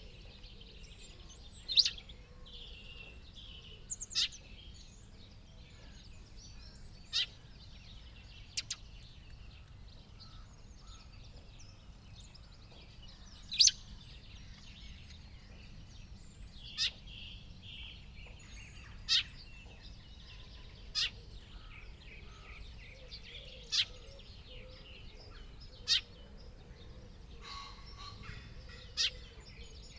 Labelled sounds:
Eurasian Tree Sparrow (Passer montanus)
- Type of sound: call